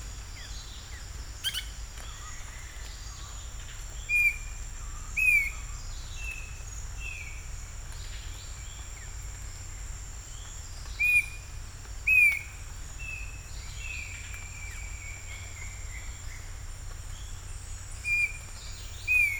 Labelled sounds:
Chestnut-backed Antbird (Poliocrania exsul)